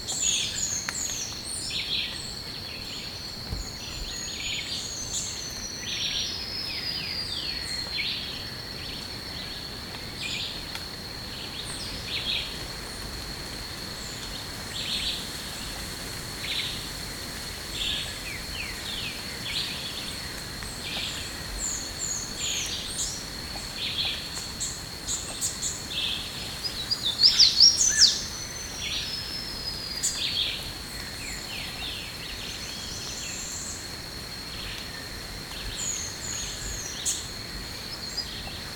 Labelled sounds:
Chestnut-headed Tanager (Thlypopsis pyrrhocoma)
- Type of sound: song